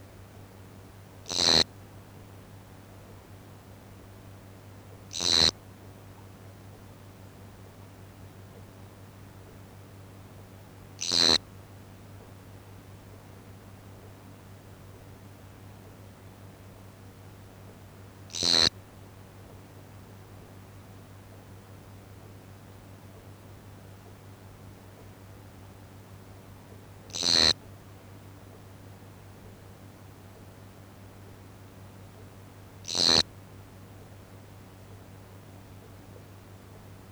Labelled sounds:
Cyprian Stripe-headed Cricket (Modicogryllus cyprius)
- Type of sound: calling song